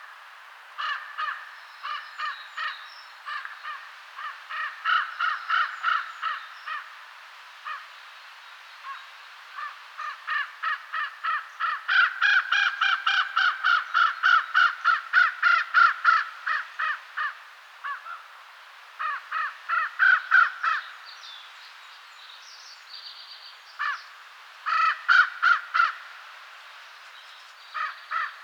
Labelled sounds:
Northern Raven (Corvus corax)
- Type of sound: call, song
- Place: Baikal Ringing Station, Tankhoy, Irkutsk, Russian Federation
- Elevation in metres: 440
- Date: 2018-05-23 10:40